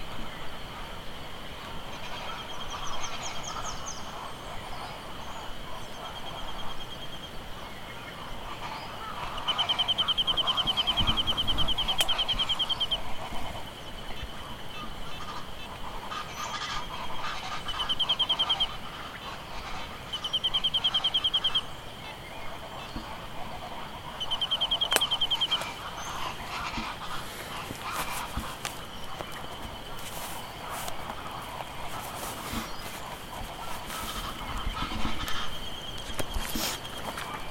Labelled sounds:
Colombian Chachalaca (Ortalis columbiana)
- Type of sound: song